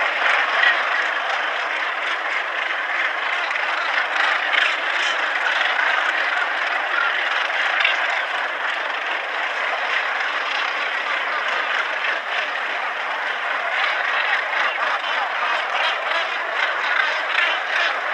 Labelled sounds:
Northern Gannet (Morus bassanus)
- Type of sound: call